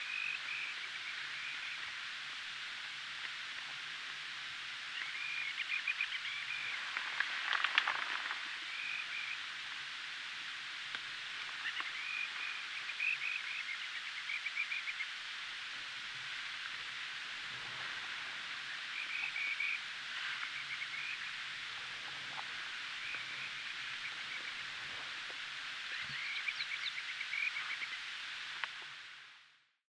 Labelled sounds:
Spike-heeled Lark (Chersomanes albofasciata)